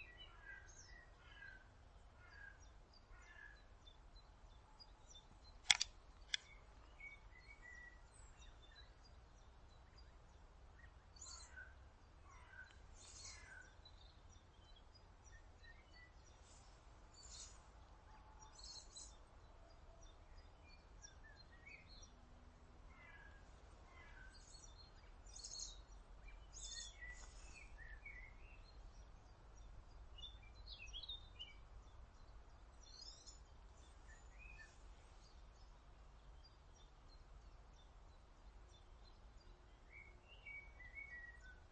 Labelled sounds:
Icterine Warbler (Hippolais icterina)
- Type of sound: song